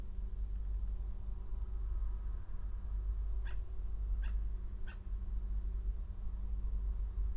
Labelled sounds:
Black-headed Gull (Chroicocephalus ridibundus)
- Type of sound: nocturnal flight call
- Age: adult
- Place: Great Britain, North Yorkshire, England, United Kingdom
- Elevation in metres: 30
- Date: 2020-07-30 02:30
- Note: Short flight calls